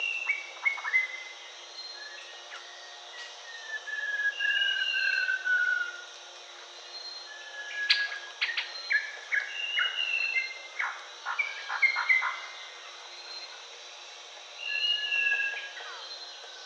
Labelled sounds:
Red-tailed Bristlebill (Bleda syndactylus)
- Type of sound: song
- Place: Makerere University Biological Field Station, Kyenjojo, Western Region, Uganda
- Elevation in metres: 1500
- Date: 2013-03-01 07:00